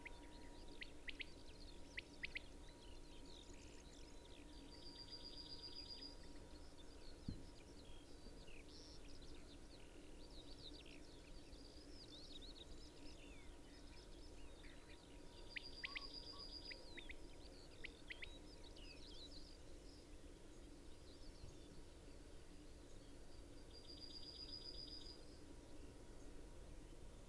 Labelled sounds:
Common Quail (Coturnix coturnix)
- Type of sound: song
- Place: Ryedale District (near West Heslerton), North Yorkshire, England, United Kingdom
- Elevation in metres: 120
- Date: 2015-06-15 06:23